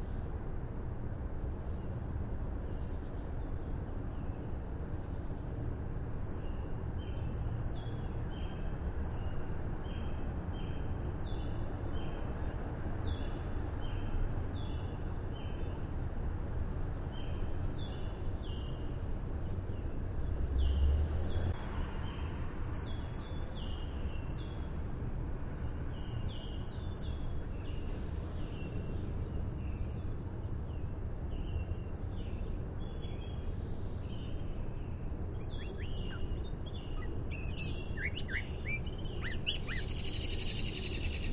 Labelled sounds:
Curve-billed Thrasher (Toxostoma curvirostre)
- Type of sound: song